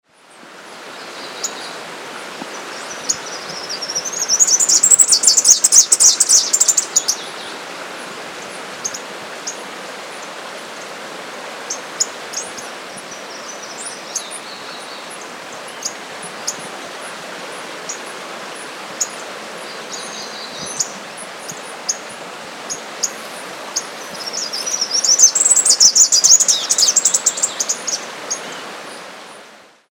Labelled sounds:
Three-banded Warbler (Basileuterus trifasciatus)
- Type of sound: call, song
- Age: adult
- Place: Hoya de Loja, Parque Industrial, Ecuador
- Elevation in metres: 2000
- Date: 2017-09-06 07:00